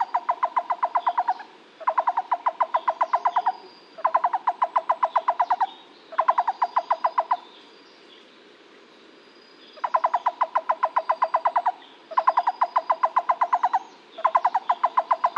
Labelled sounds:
Chinese Barbet (Psilopogon faber)
- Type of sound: song